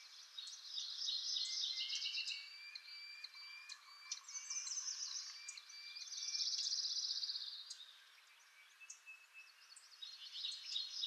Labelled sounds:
Merlin (Falco columbarius)
- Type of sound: call